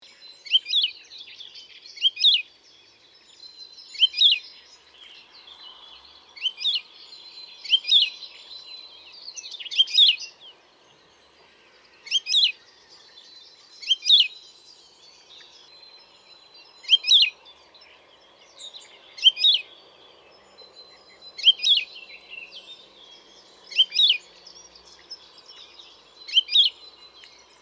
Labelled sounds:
Woodlark (Lullula arborea)
- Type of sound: call
- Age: adult
- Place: Arrondissement de Montbard (near Charigny), Côte-d'Or, Bourgogne-Franche-Comté, France
- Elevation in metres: 460
- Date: 2023-05-05 09:00
- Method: in the hand